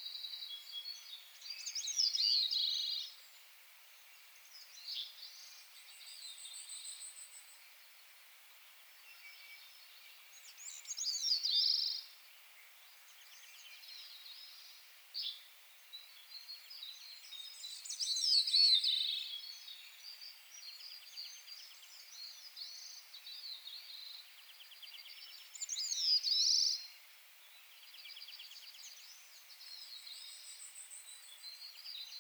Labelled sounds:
Bicknell's Thrush (Catharus bicknelli)
- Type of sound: song